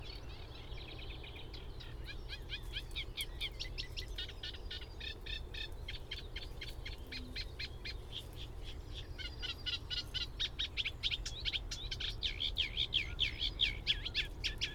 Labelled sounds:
Eurasian Reed Warbler (Acrocephalus scirpaceus)
- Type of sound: song
- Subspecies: scirpaceus
- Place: Great Britain, Somerset, England, United Kingdom
- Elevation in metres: 0
- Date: 2019-04-26 13:44